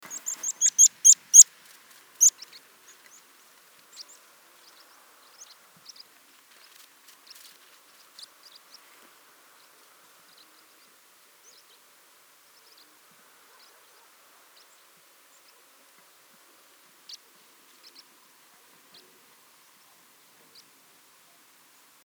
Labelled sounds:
Meadow Pipit (Anthus pratensis)
- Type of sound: flight call
- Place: Gmina Urszulin, Włodawa County, Lublin Voivodeship, Poland
- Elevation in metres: 160
- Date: 2013-10-12 17:52